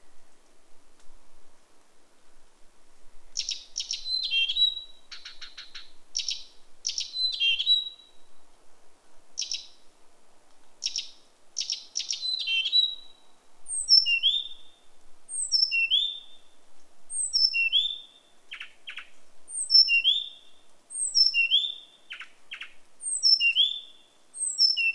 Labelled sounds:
Blyth's Reed Warbler (Acrocephalus dumetorum)